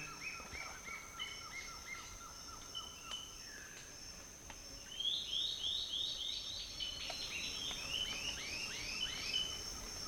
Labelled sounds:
White-cheeked Antbird (Gymnopithys leucaspis)